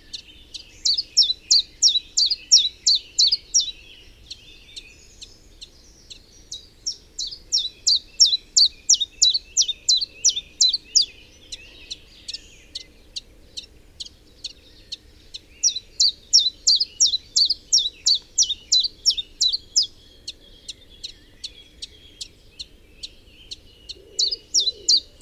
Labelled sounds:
Common Chiffchaff (Phylloscopus collybita)
- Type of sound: song